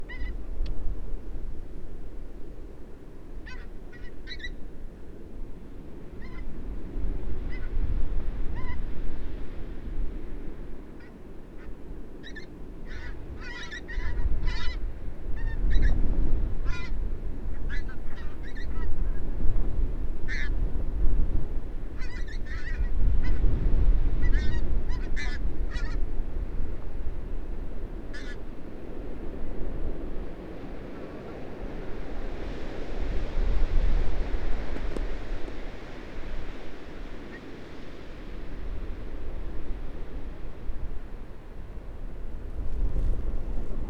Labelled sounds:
Pink-footed Goose (Anser brachyrhynchus)
- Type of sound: flight call
- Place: Northumberland, England, United Kingdom
- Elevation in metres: 0
- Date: 2015-11-10 08:05